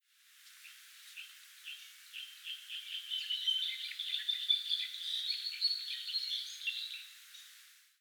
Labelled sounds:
Brown-backed Solitaire (Myadestes occidentalis)
- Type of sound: song
- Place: San Cristóbal El Alto, Antigua Guatemala, Sacatepéquez, Guatemala
- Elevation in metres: 1700
- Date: 2022-02-18 10:38